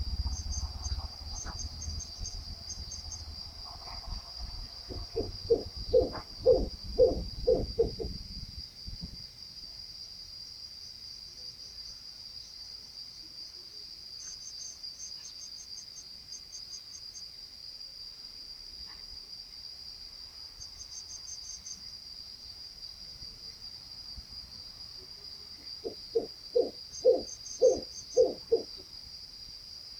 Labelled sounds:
Mottled Owl (Strix virgata)
- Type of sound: song